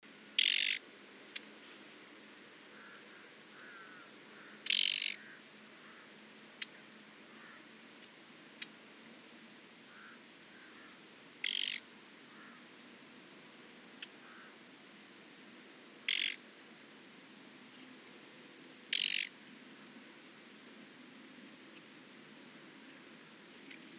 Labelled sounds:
Eurasian Reed Warbler (Acrocephalus scirpaceus)
- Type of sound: alarm call, call
- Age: adult
- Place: Gmina Pułtusk (near Pultusk), Pułtusk County, Masovian Voivodeship, Poland
- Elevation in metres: 80
- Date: 2013-07-03 5:10
- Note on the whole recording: alarm rattling and call second mate in the background